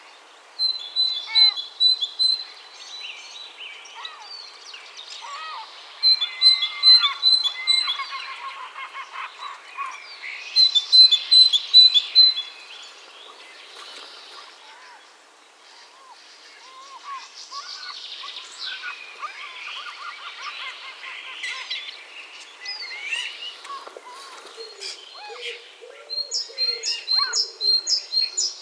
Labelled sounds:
Caspian Gull (Larus cachinnans)
- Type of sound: call, flight call, song, long call
- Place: Sobibór, włodawski, lubelskie, Poland
- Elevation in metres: 170
- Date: 2019-03-17 09:00